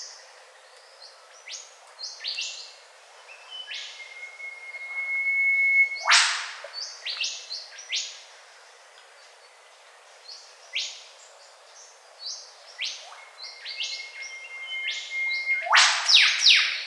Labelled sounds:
Eastern Whipbird (Psophodes olivaceus)